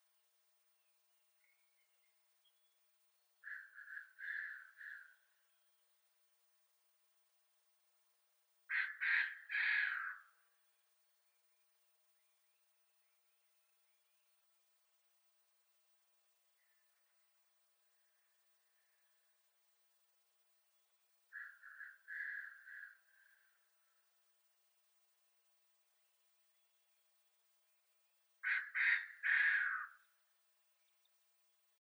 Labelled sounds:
Koklass Pheasant (Pucrasia macrolopha)
- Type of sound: call